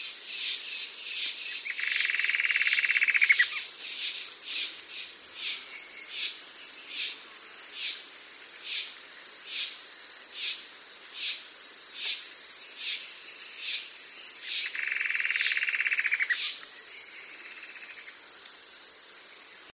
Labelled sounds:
Black-capped Antwren (Herpsilochmus atricapillus)
- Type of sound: call